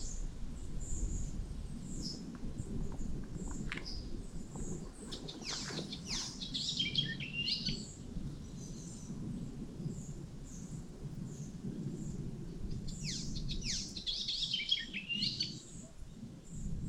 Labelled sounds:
Icterine Warbler (Hippolais icterina)
- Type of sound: song